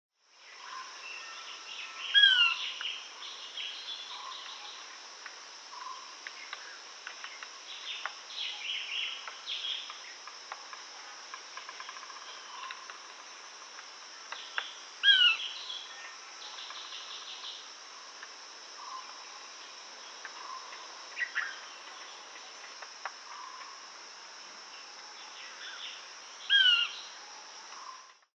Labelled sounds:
Lesser Yellownape (Picus chlorolophus)
- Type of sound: call
- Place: Mysore-Ooty Rooad, The Nilgiris County, Tamil Nadu, India
- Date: 2017-04-18 16:00